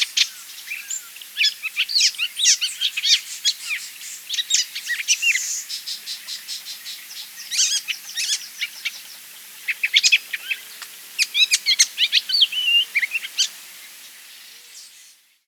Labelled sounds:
Icterine Warbler (Hippolais icterina)
- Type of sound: song